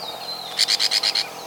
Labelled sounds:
Cardinal Woodpecker (Dendropicos fuscescens)
- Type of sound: flight call
- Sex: female
- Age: adult
- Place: City of Matlosana (near Erma), Southern DC, North West, South Africa
- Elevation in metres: 1500
- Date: 2021-01-30 08:30
- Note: Shot call as bird flew overhead